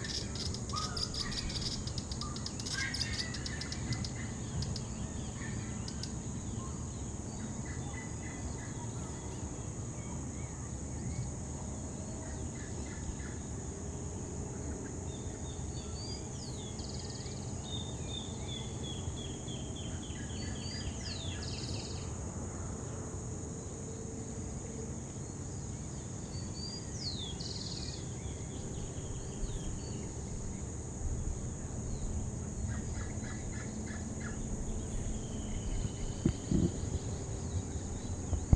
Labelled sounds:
Giant Wood Rail (Aramides ypecaha)
- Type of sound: song